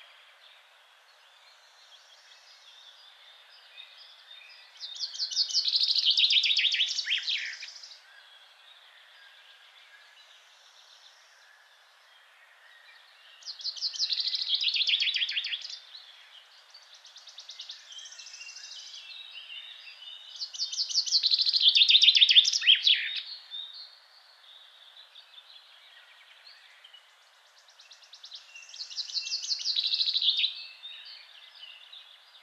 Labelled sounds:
Common Chaffinch (Fringilla coelebs)
- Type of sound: song